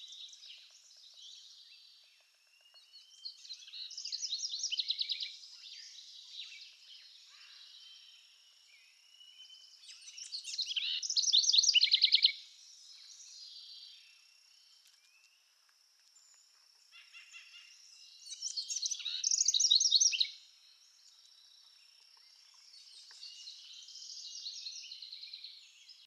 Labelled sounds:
House Wren (Troglodytes aedon)
- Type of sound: song